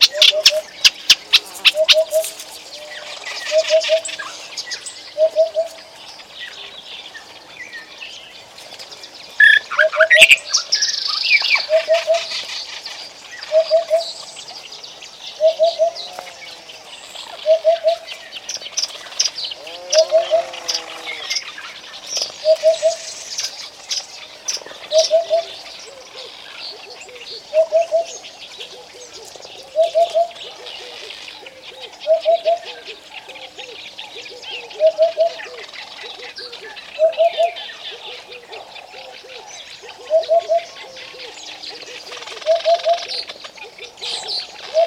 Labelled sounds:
African Hoopoe (Upupa africana)
- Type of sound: song
- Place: Emthanjeni Local Municipality, Bo-Karoo, Northern Cape, South Africa
- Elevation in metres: 1300
- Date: 2020-10-19 07:00
- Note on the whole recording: Lots of sheep calling in recording